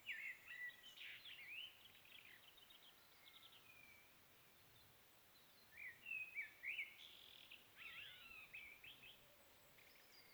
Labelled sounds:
Common Blackbird (Turdus merula)